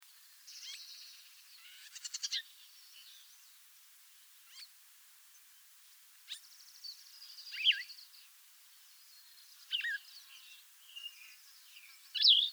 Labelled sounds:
Plumbeous Vireo (Vireo plumbeus)
- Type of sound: call, song
- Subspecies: plumbeus
- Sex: male
- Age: adult
- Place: San Bernardino National Wildlife Refuge, Cochise County, Arizona, United States
- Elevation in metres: 1100
- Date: 2020-04-20 07:55
- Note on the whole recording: migrant calling and singing while foraging from 1-4 m up inside barely-leafing-out mesquites; individual no 1, different from recorded later on this date